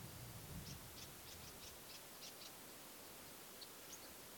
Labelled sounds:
Gilbert's Honeyeater (Melithreptus chloropsis)
- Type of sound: call
- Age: adult
- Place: Old Mill Dam, Dryandra Woodland, Western Australia, Australia
- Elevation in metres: 320
- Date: 2024-01-25 16:00
- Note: A bird calling from trees beside the Woylie track